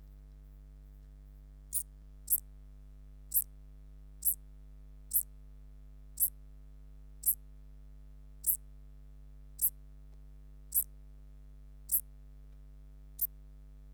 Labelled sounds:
Uvarov's Marbled Bush-cricket (Eupholidoptera uvarovi)
- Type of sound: calling song
- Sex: male
- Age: adult
- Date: 2005-06-15 23:00
- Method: studio recording
- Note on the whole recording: original filename: EUUV0517.wav, Duett, Stereo: Spur1: CH6495 (beginnt), Spur2: CH6444